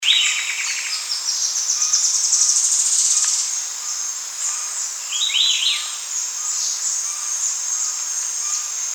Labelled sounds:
Chestnut-shouldered Antwren (Euchrepomis humeralis)
- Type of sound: song
- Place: Shiripuno Amazon Lodge, Huaorani reserve, border of Orellana and Pastaza, Ecuador
- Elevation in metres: 220
- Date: 2007-05-11 13:17